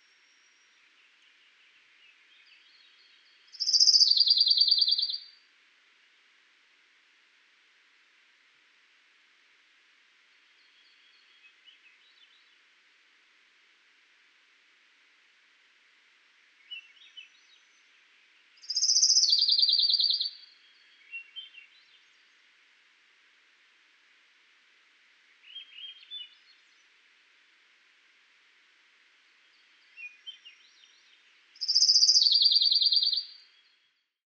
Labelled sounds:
Myrtle Warbler (Setophaga coronata)
- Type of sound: song